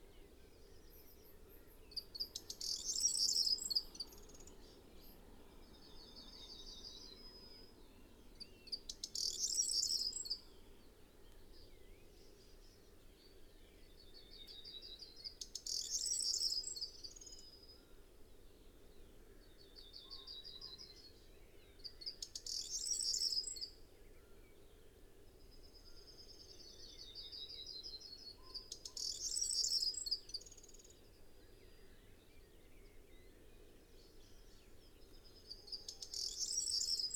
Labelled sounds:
Corn Bunting (Emberiza calandra)
- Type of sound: song